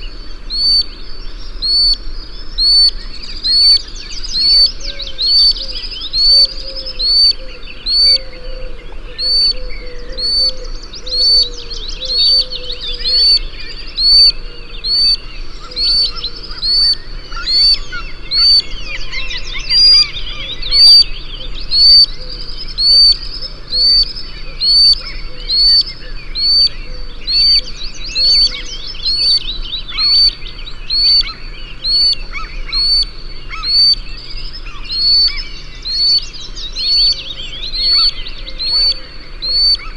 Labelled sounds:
Common Sandpiper (Actitis hypoleucos)